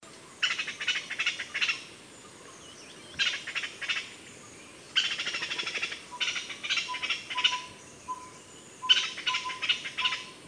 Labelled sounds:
Bay Woodpecker (Blythipicus pyrrhotis)
- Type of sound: call, rattle
- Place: Kaeng Krachan National Park, Panoenthung Campsite, Km 30-32, Phetchaburi, Thailand
- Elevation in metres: 950
- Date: 2015-02-02 13:30